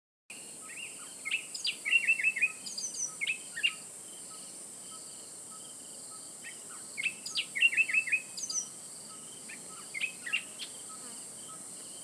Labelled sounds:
White-throated Robin-Chat (Cossypha humeralis)
- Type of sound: song
- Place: Mookgophong/Modimolle (near Euphoria Golf Estate and Hydro), Waterberg District Municipality, Limpopo, South Africa
- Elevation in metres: 1100
- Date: 2022-12-04 11:25